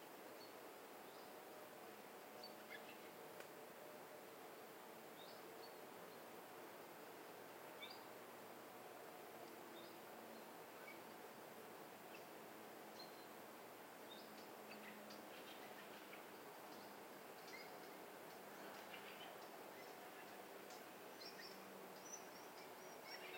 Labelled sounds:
Fieldfare (Turdus pilaris)